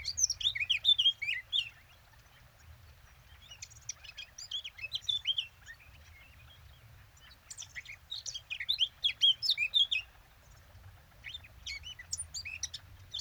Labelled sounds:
Eurasian Blackcap (Sylvia atricapilla)
- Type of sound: song